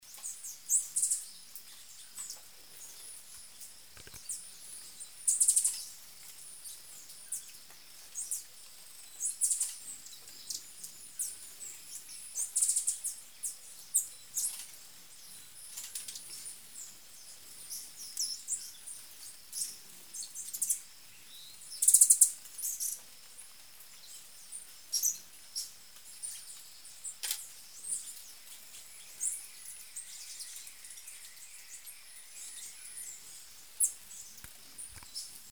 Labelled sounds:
Green Honeycreeper (Chlorophanes spiza)
- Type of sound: call
- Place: Ubatuba, SP. Folha Seca., Brazil
- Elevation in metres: 30
- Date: 2010-09-05 14:25